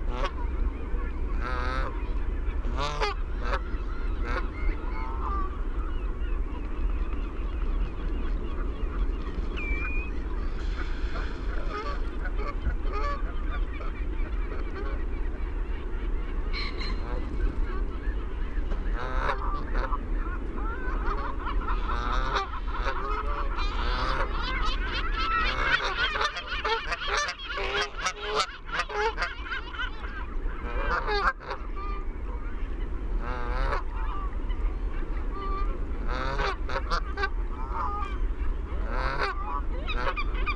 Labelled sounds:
Canada Goose (Branta canadensis)
- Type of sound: call